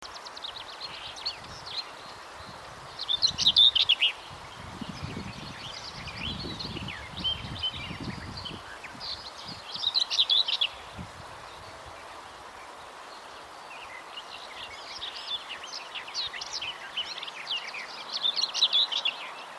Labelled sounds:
Common Whitethroat (Curruca communis)
- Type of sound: alarm call, song
- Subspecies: communis
- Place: Kirkkojärvi, Hamina, Kymenlaakso, Finland
- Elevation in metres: 0
- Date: 2015-06-02 08:45